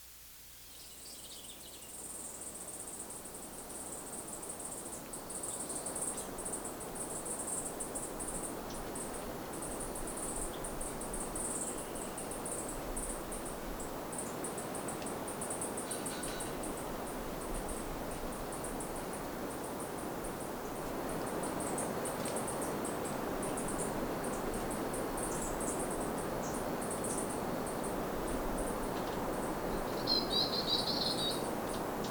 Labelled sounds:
Three-striped Warbler (Basileuterus tristriatus)
- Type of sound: call
- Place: Parque Regional Barbas-Bremen, Filandia, Quindio. Sector Barbas, Colombia
- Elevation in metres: 1800
- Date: 2007-11-18 13:45
- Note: Ref OHM008A. Dos individuos en bandada mixta buscando en follaje en sotobosque enmarañado. Vocalización Natural. Bosque montano bajo